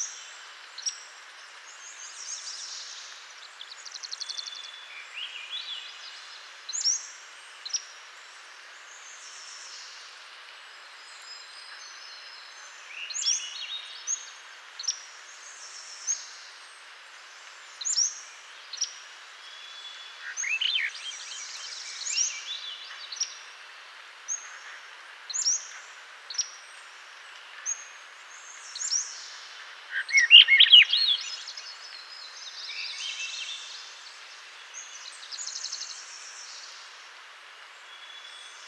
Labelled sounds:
Swainson's Thrush (Catharus ustulatus)